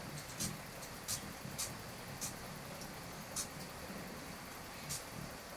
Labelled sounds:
Green-throated Mountaingem (Lampornis viridipallens)
- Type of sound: call
- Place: Finca El Pilar, San Cristobal El Bajo, Sacatepequez, Guatemala
- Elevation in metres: 1608
- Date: 2010-08-27
- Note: flight call of male near feeder